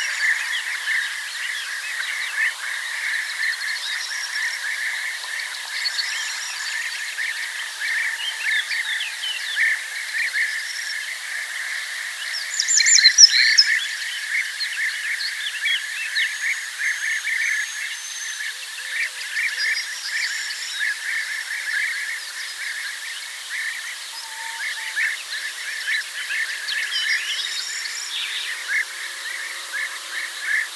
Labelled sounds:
European Bee-eater (Merops apiaster)
- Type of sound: flight call